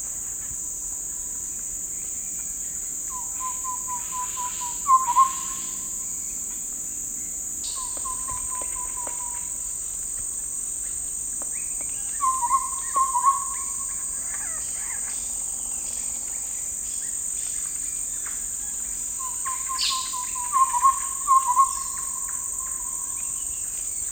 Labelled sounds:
Chestnut-rumped Babbler (Stachyris maculata)